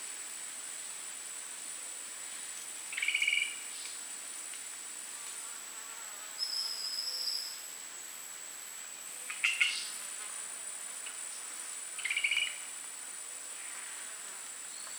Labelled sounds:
Zimmer's Tody-Tyrant (Hemitriccus minimus)
- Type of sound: song